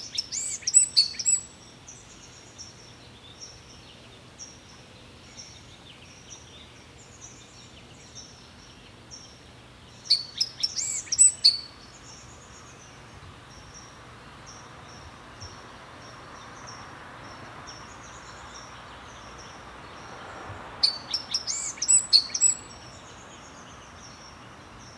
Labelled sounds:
Song Sparrow (Melospiza melodia)
- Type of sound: song